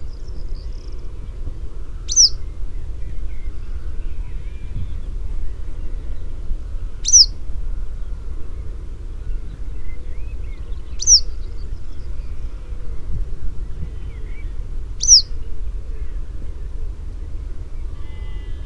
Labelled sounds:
Western Yellow Wagtail (Motacilla flava)
- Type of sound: call